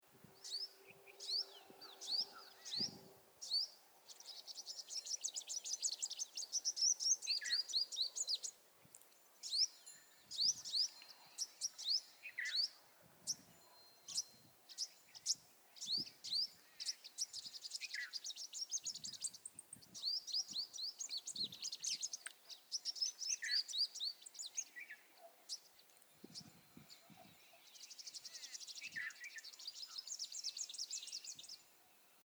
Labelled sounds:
Purple Sunbird (Cinnyris asiaticus)
- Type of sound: song
- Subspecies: asiaticus
- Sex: male
- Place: Kasurdi, Pune, Maharashtra, India
- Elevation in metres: 950
- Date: 2014-09-30 08:13